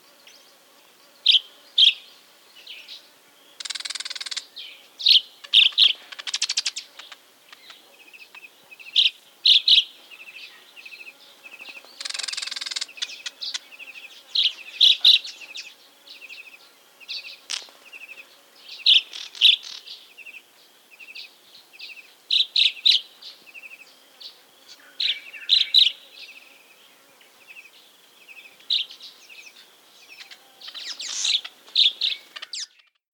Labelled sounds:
Familiar Chat (Oenanthe familiaris)
- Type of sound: song
- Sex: male
- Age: adult
- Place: Mountain Sanctuary Park, Rustenburg (near Buffelspoort), North West, South Africa
- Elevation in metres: 1500
- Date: 1995-11-10 06:30
- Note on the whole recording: Bird vocalizing while perched on a branch low on a tree, about 1 m above the ground. A vocal, displaying male Southern Masked Weaver was active nearby. Original analogue recording digitized; modified slightly, using high pass filtering, as well as slight amplification